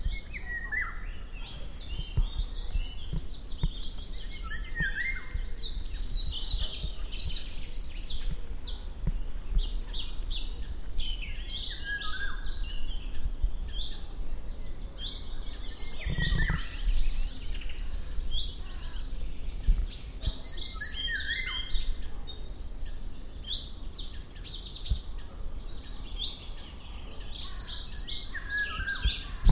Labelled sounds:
Eurasian Golden Oriole (Oriolus oriolus)
- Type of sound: song
- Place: Nieuw Balinge, Midden-Drenthe, Drenthe, Netherlands
- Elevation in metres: 20
- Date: 2016-05-13 10:30